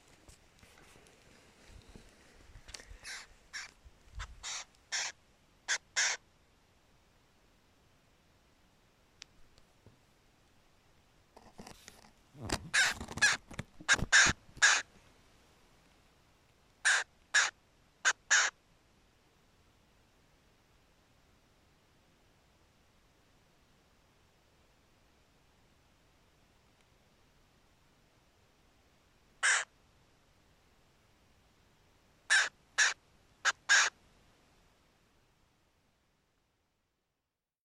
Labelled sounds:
Elliot's Storm Petrel (Oceanites gracilis)
- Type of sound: song